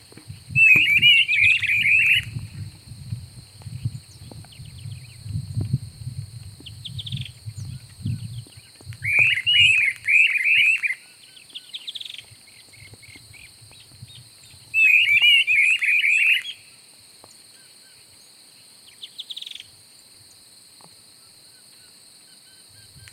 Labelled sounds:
Streamer-tailed Tyrant (Gubernetes yetapa)
- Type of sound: song
- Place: Cachoeiro de Itapemirim, Espírito Santo, Brazil
- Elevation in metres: 90
- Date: 2019-06-21 10:30